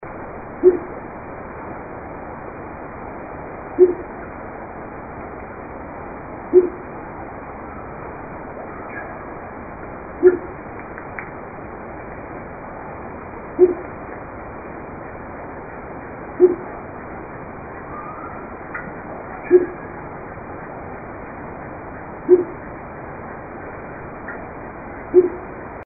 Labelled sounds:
Rufous Motmot (Baryphthengus martii)
- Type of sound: song
- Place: Camino al 20 Doradas, Colombia
- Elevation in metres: 800
- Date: 2021-03-01 14:30